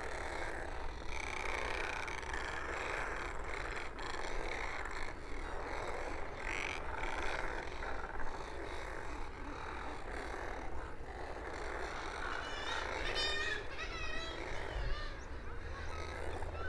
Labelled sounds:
Razorbill (Alca torda)
- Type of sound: call